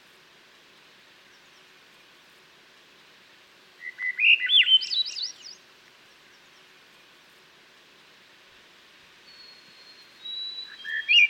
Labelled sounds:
Swainson's Thrush (Catharus ustulatus)
- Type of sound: song
- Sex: male
- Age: adult
- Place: East Inlet Road, Coos Co., New Hampshire, United States
- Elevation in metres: 600
- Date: 2021-06-18 05:00